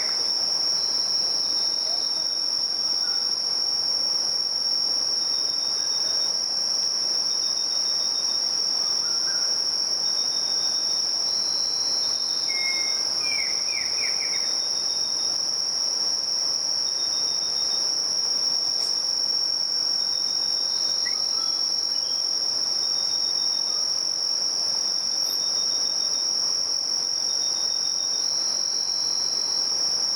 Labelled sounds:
Hook-billed Kingfisher (Melidora macrorrhina)
- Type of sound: song